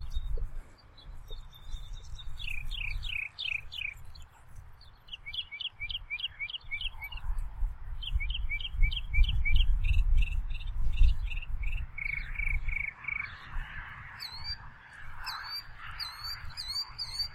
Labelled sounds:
Northern Mockingbird (Mimus polyglottos)
- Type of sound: song
- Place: Guilford, Windham, Vermont, United States
- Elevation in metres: 130
- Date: 2012-05-13 00:00
- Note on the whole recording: The recording is rather crummy, being at a highway rest stop and all. None-the-less, this bird was a talented songster. Its Bluebird imitation even attracted a bluebird! A list of the imitations we heard is below (must, but not all, were recorded): Killdeer * Belted Kingfisher * Downy Woodpecker * Eastern Phoebe * Blue Jay * Tree Swallow * Barn Swallow * Tufted Titmouse * White-breasted Nuthatch * Carolina Wren * Eastern Bluebird * American Robin * Northern Cardinal * American Goldfinch * House Sparrow * Gray Treefrog *